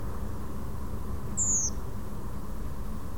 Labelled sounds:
Redwing (Turdus iliacus)
- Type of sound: flight call, nocturnal flight call
- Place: Great Britain (near Hunmanby), North Yorkshire, England, United Kingdom
- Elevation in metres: 60
- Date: 2020-12-15 03:00